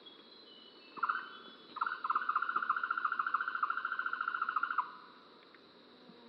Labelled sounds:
Flame-fronted Barbet (Psilopogon armillaris)
- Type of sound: song
- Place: Licin, Kabupaten Banyuwangi, Jawa Timur, Indonesia
- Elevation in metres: 1700
- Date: 2017-06-24 09:00